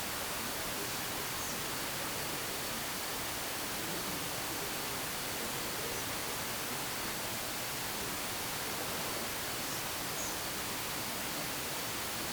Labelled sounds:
European Pied Flycatcher (Ficedula hypoleuca)
- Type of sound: flight call
- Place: Santa Maria, Mato Santo Espírito(near Tavira), Tavira, Faro, Portugal
- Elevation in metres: 30
- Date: 2019-09-20 02:09